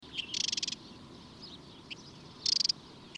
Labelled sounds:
Menetries's Warbler (Curruca mystacea)
- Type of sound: call
- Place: Al Madinah Province, Saudi Arabia
- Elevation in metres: 40
- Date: 2018-11-13 07:00